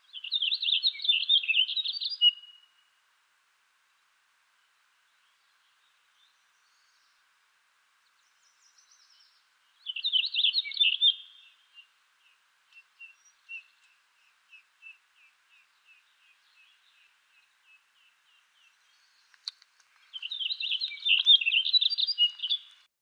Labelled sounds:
Cassin's Finch (Haemorhous cassinii)
- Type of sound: song